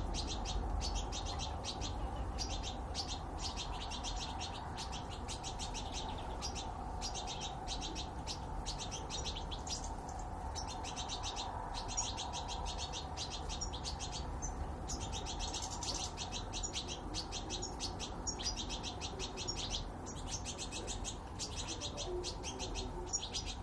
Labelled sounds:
European Goldfinch (Carduelis carduelis)